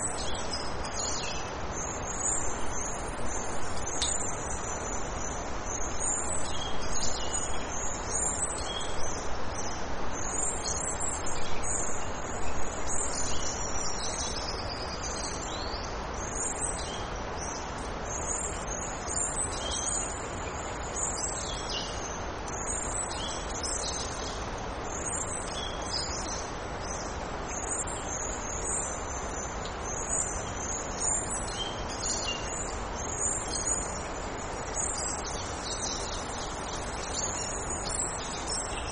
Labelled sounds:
Ochre-breasted Tanager (Chlorothraupis stolzmanni)